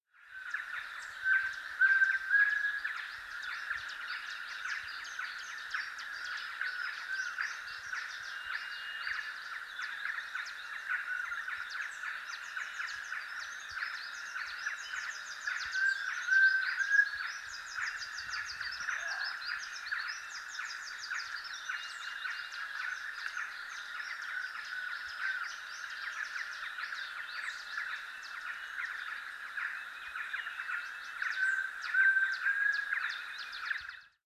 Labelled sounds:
Rusty-tinged Antpitta (Grallaria przewalskii)
- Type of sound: song
- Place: Abra Patricia road, San Martín, Peru
- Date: 2008-01-05 06:30
- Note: ID certainty 100%. (Archiv. tape 526 side A track 73 seq. A)